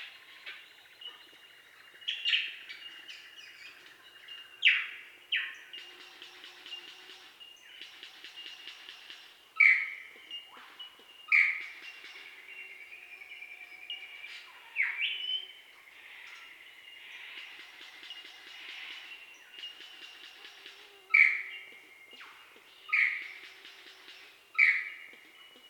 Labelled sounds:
Superb Lyrebird (Menura novaehollandiae)
- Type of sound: song